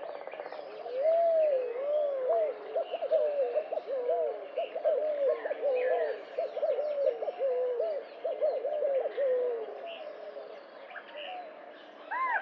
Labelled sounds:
Red-billed Pigeon (Patagioenas flavirostris)